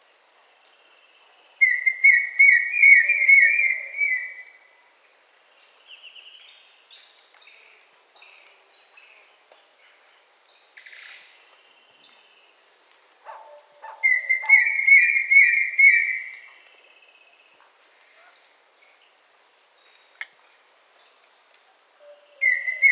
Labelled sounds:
White-shouldered Antbird (Percnostola melanoceps)
- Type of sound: song
- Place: Sani Lodge, Sucumbíos, Ecuador
- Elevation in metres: 240
- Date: 2019-05-10 08:30